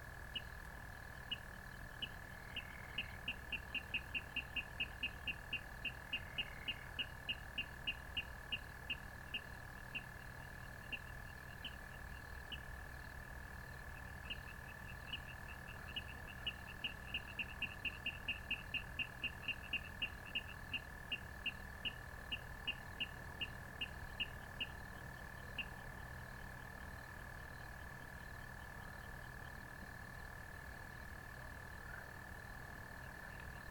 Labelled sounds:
Water Rail (Rallus aquaticus)
- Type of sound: song